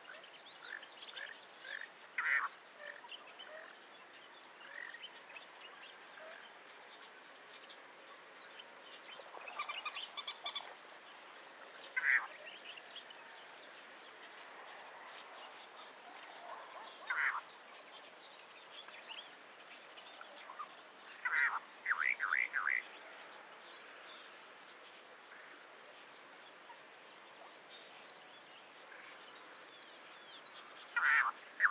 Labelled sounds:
Greater Swamp Warbler (Acrocephalus rufescens)